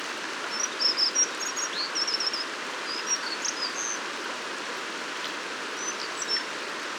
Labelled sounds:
Plumbeous Water Redstart (Phoenicurus fuliginosus)
- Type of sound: song
- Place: Dajia River, Taiwan
- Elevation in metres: 1700
- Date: 2020-01-21 10:00